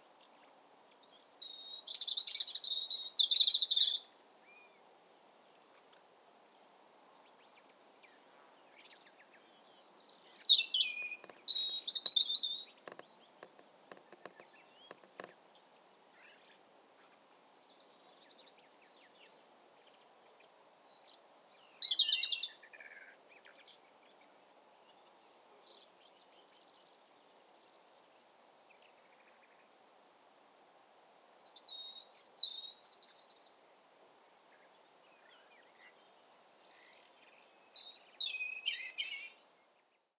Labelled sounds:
European Robin (Erithacus rubecula)
- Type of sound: song